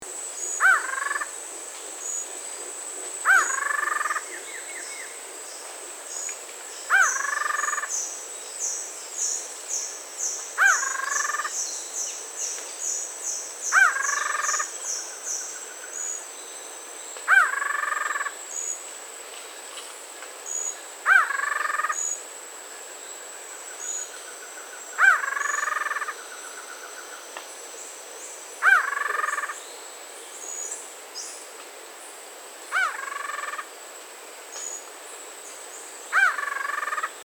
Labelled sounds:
Black-crowned Antshrike (Thamnophilus atrinucha)
- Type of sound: call
- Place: Achiote Road, Colón, Panama
- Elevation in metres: 50
- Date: 2009-03-25 09:40
- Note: calls from a female bird carrying food